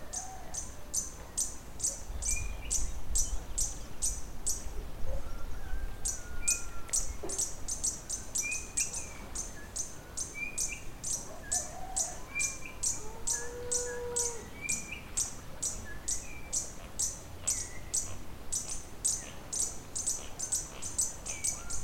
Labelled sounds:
Sparkling Violetear (Colibri coruscans)
- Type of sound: song